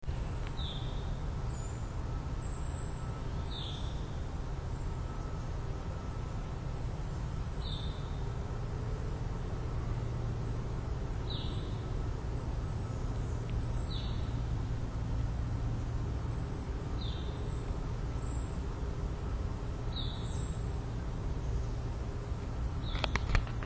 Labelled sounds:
Evening Grosbeak (Hesperiphona vespertina)
- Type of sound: call
- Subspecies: brooksi
- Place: Rocky Point Bird Observatory, Vancouver Island, BC, Canada
- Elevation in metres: 10
- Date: 2010-09-15 07:30